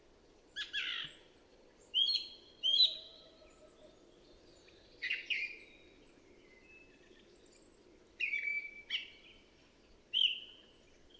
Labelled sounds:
Song Thrush (Turdus philomelos)
- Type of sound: song
- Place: Umeå stad, Västerbottens län, Sweden
- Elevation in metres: 10
- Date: 2018-04-28 07:00